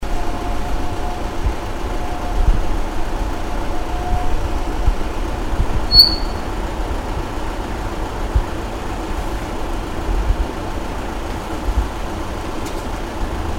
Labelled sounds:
Black-collared Jay (Cyanolyca armillata)
- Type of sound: song
- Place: Soata (Reserva de Aves para Amazilia castaneiventris y Macroagelaius), Colombia
- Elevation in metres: 2000
- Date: 2012-02-08 06:54